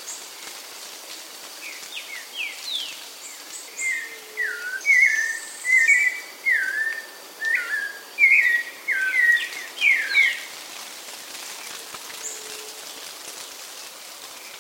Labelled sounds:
White-necked Thrush (Turdus albicollis)